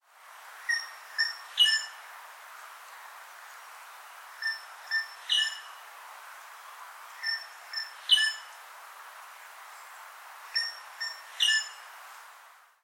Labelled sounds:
Crimson Rosella (Platycercus elegans)
- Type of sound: call
- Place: Blue Mountains National Park, New South Wales, Australia
- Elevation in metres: 850
- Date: 2013-07-01 16:00